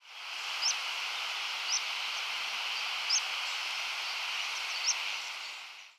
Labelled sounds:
Water Pipit (Anthus spinoletta)
- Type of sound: flight call
- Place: Vindrac-Alayrac, Tarn, Occitanie, France
- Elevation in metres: 160
- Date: 2020-02-29 11:20